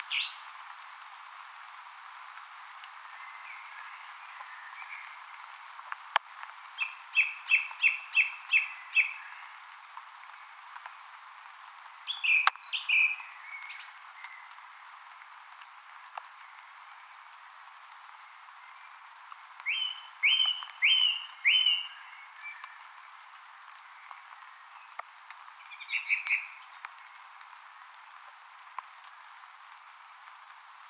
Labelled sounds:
Song Thrush (Turdus philomelos)
- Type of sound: song